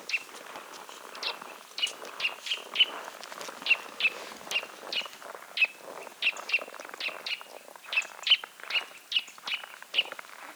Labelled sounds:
Eurasian Nuthatch (Sitta europaea)
- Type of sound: call
- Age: adult
- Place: Kushiro, Kushiro District, Hokkaido, Japan
- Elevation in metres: 90
- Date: 2023-12-14 10:30